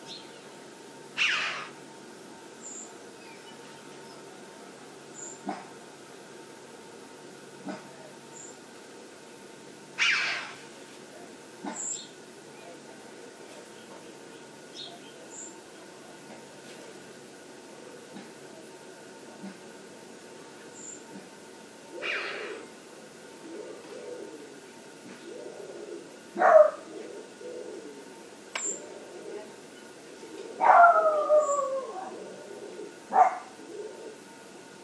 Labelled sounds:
Red-billed Chough (Pyrrhocorax pyrrhocorax)
- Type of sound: flight call